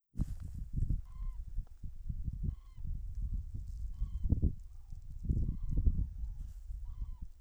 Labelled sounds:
Common Crane (Grus grus)
- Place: Campo de Daroca (near Gallocanta), Zaragoza, Aragón, Spain
- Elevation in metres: 1000
- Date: 2022-12-01 16:30